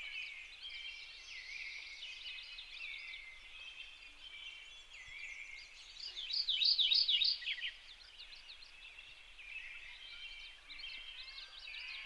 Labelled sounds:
Mourning Warbler (Geothlypis philadelphia)
- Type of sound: song